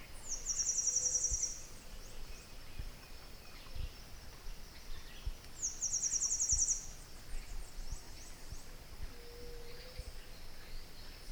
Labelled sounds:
Temminck's Seedeater (Sporophila falcirostris)
- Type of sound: song